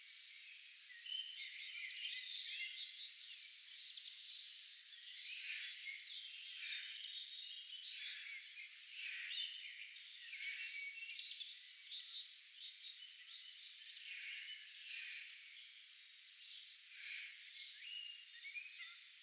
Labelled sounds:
Goldcrest (Regulus regulus)
- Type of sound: song
- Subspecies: regulus
- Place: Frohnau, Berlin, north-eastern part, Germany
- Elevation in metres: 50
- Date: 2015-05-06 09:38